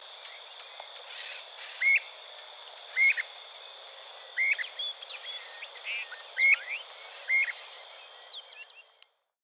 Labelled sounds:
Streamer-tailed Tyrant (Gubernetes yetapa)
- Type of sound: flight call
- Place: Serra do Cipo, Minas Gerais, Brazil
- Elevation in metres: 950
- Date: 2016-09-28 16:30